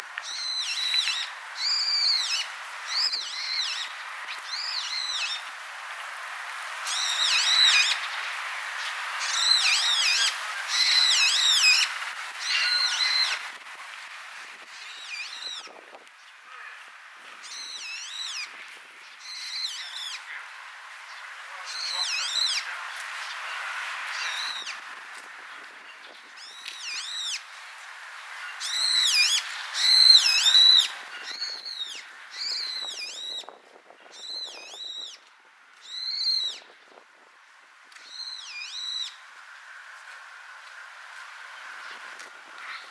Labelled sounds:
Brown-eared Bulbul (Hypsipetes amaurotis)
- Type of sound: call
- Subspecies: amaurotis
- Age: adult
- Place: Komoro, Nagano, Japan
- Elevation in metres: 650
- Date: 2024-02-03 17:30
- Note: Calls from single individual perched in tree in hilly park